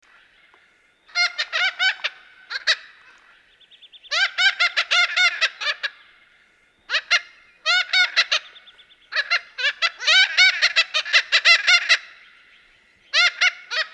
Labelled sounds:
Maroon-fronted Parrot (Rhynchopsitta terrisi)
- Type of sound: call
- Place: El Hondable nesting cliffs, Nuevo León, Mexico
- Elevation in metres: 2400
- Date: 2016-06-08 11:00
- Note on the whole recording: Calls from a flock perched in a tall pine tree, looking like they were about to fly but never actually following through